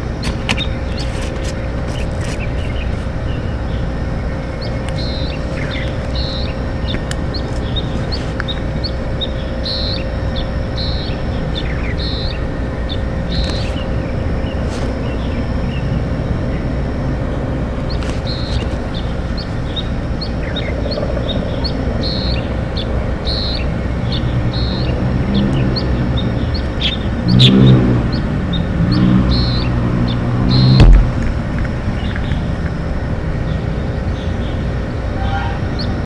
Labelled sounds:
Black Bulbul (Hypsipetes leucocephalus)
- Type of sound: Song